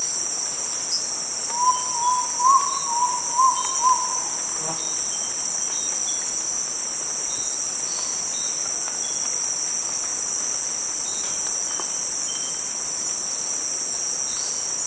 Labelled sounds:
Spotted Antpitta (Hylopezus macularius)
- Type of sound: song
- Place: Kourou, piste de la Montagne Plomb, French Guiana
- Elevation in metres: 10
- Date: 2018-10-14 20:00